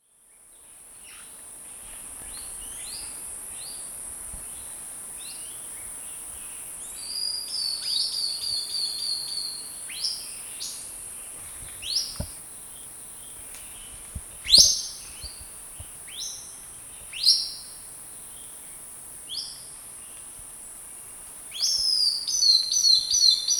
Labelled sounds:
Long-tailed Broadbill (Psarisomus dalhousiae)
- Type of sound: call, song
- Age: adult, juvenile
- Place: Maxwell Trail, Fraser's Hill, Malaysia
- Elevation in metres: 1200
- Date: 2022-06-18 09:30
- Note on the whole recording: Party of seven birds high up in a tree, including adults & recently fledged juveniles